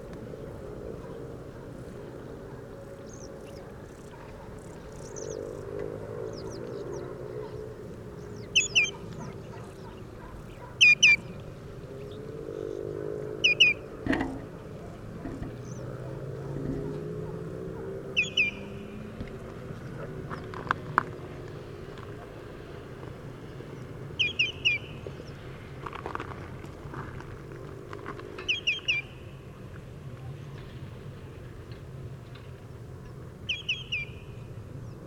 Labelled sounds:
Common Greenshank (Tringa nebularia)